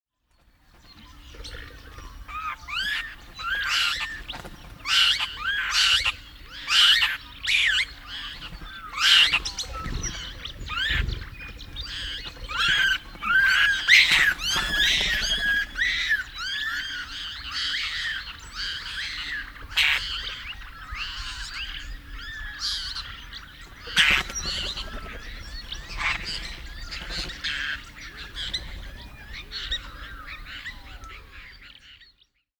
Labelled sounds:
Apostlebird (Struthidea cinerea)
- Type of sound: call
- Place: Yathong Nature Reserve, Eastern Boundary, New South Wales, Australia
- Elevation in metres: 190
- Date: 2021-10-06 08:00